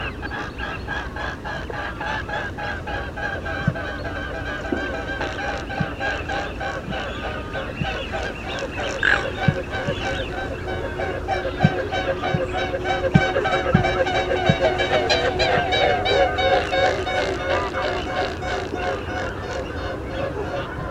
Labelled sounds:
Mute Swan (Cygnus olor)
- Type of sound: flight call, wing-beats
- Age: adult
- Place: Oudewater, Lopik, Utrecht, Netherlands
- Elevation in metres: 0
- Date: 2021-01-23 09:20
- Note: Call is given at 9s